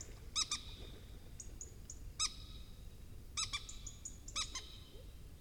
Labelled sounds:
Common Moorhen (Gallinula chloropus)
- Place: Les Nouillers, Charente-Maritime, Nouvelle-Aquitaine, France
- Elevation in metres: 20
- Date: 2020-08-18 21:30